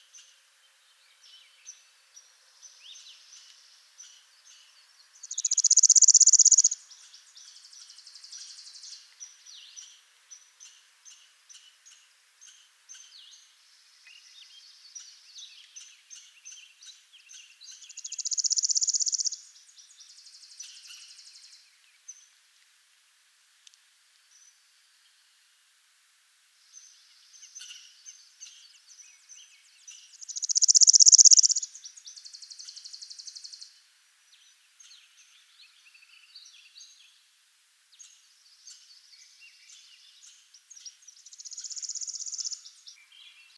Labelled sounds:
Palm Warbler (Setophaga palmarum)
- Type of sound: song